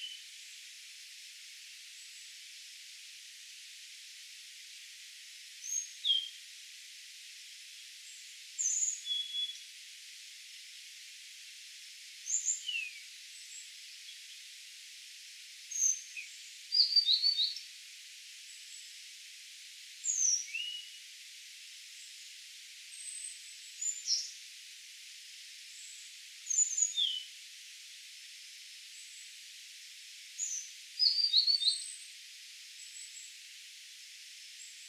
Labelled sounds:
Sunda Blue Flycatcher (Cyornis caerulatus)